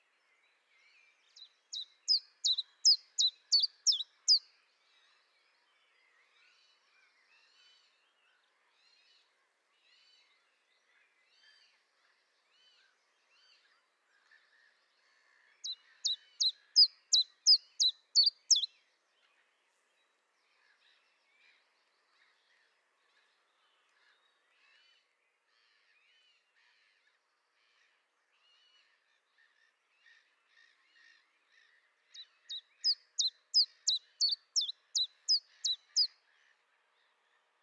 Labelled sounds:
Common Chiffchaff (Phylloscopus collybita)
- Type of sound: song
- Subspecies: collybita
- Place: Reeuwijk, Reeuwijk, South Holland, Netherlands
- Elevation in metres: 0
- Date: 2021-03-31 18:29